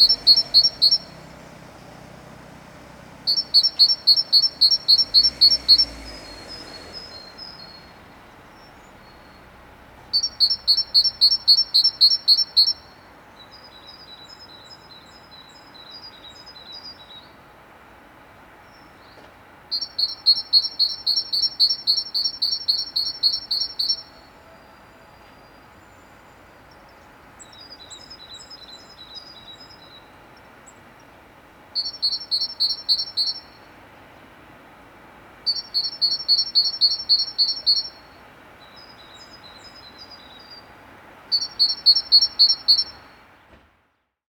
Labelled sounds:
Great Tit (Parus major)
- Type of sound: song